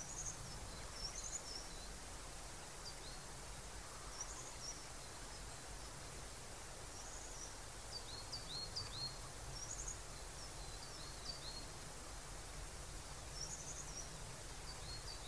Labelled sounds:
Coal Tit (Periparus ater)